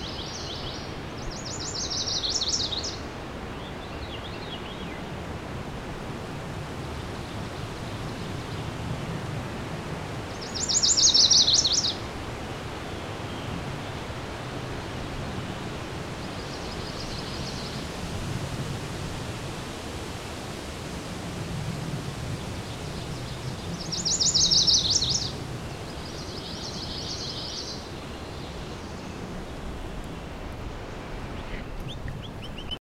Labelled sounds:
Chestnut-sided Warbler (Setophaga pensylvanica)
- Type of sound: song